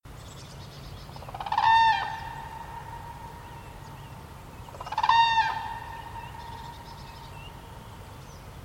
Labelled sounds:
Common Crane (Grus grus)
- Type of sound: call
- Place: Ruotila, Kouvola, Kymenlaakso, Finland
- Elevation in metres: 40
- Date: 2016-05-01 05:40